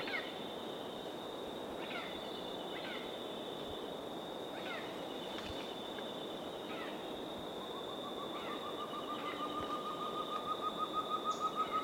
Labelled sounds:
Schwartz's Antthrush (Chamaeza turdina)
- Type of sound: song